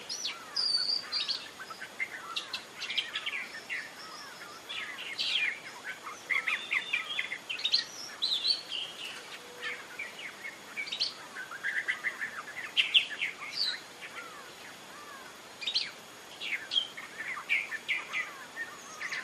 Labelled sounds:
Long-tailed Mockingbird (Mimus longicaudatus)